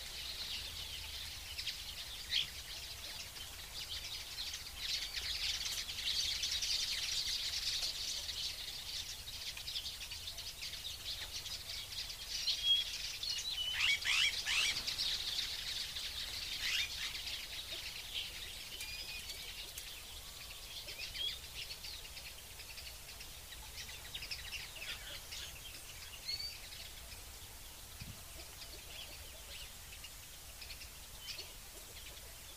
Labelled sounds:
Common Linnet (Linaria cannabina)